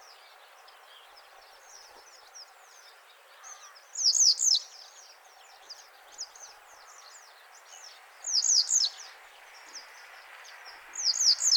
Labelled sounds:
Western Yellow Wagtail (Motacilla flava)
- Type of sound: song